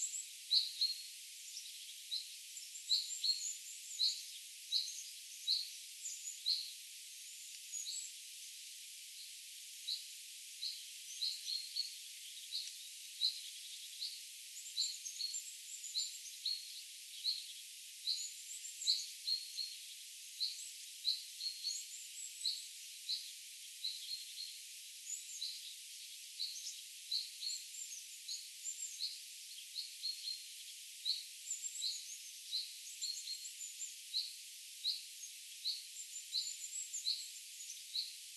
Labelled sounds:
Common Chaffinch (Fringilla coelebs)